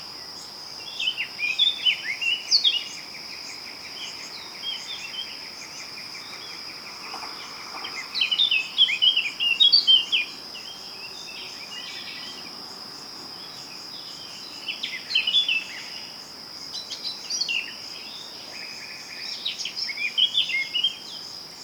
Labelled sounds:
Eurasian Blackcap (Sylvia atricapilla)
- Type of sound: alarm call, call
- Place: Santiago (near Tavira), Tavira, Faro, Portugal
- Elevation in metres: 10
- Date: 2019-05-02 19:42